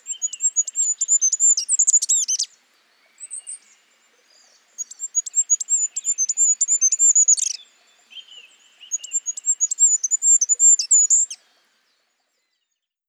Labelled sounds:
Goldcrest (Regulus regulus)
- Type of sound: song